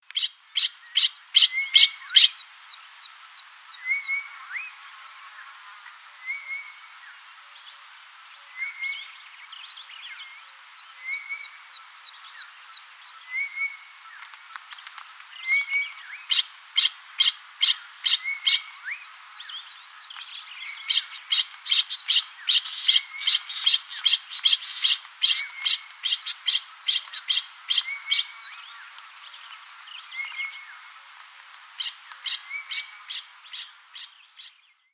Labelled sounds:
Yellow-breasted Apalis (Apalis flavida)
- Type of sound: call
- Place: Near Martindale, Eastern Cape, South Africa
- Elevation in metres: 240
- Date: 2016-08-27 08:13